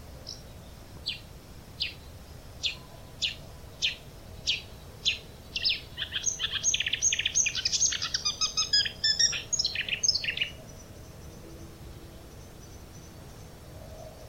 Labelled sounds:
Marsh Warbler (Acrocephalus palustris)
- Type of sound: song